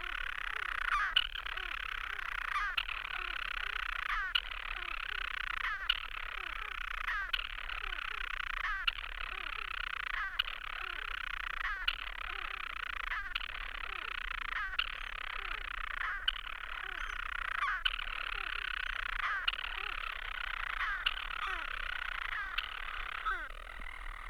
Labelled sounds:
European Storm Petrel (Hydrobates pelagicus)
- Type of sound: song